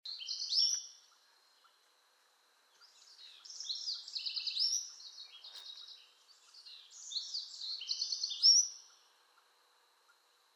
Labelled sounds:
Cordilleran Flycatcher (Empidonax occidentalis)
- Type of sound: call
- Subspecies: hellmayri
- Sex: male
- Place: Mesa El Campanero, Yécora, Sonora, Mexico
- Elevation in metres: 2000
- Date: 2018-07-28 08:58
- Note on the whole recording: mpn; interval shortened at 1:50